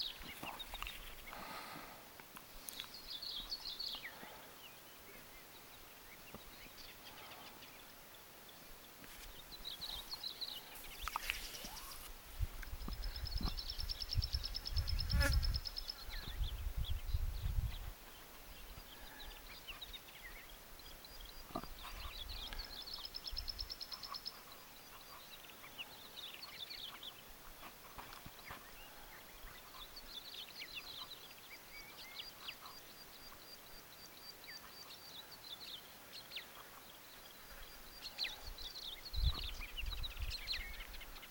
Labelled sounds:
Yellow-bellied Eremomela (Eremomela icteropygialis)
- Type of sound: call